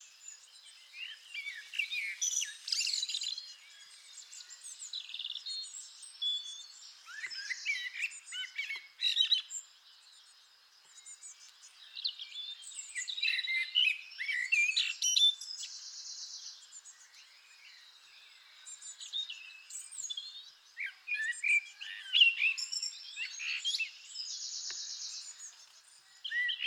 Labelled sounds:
Common Blackbird (Turdus merula)
- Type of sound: song
- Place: Kerhinet (near Saint-Lyphard), Loire-Atlantique, Pays de la Loire, France
- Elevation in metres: 10
- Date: 2022-05-04 12:06
- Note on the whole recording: wildtronics mono amplified Tascam Dr05 human voices